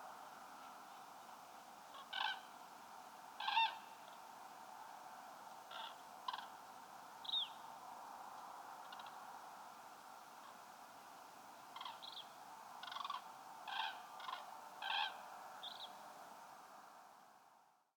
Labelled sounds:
Common Crane (Grus grus)
- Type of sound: nocturnal flight call